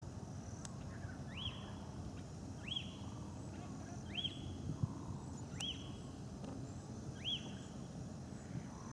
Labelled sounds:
Yellow Honeyeater (Stomiopera flava)
- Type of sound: call
- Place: Innisfail, Queensland, Australia
- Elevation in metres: 10
- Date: 2014-07-09 09:30
- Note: In botanic gardens area. 5 clear notes, heard a few times